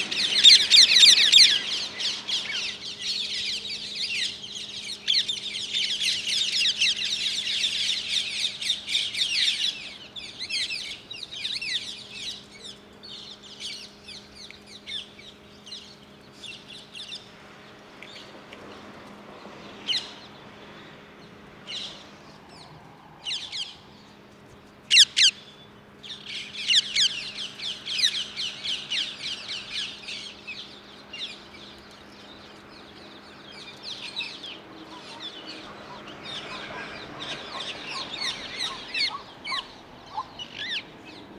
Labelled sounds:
Rose-ringed Parakeet (Psittacula krameri)
- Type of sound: call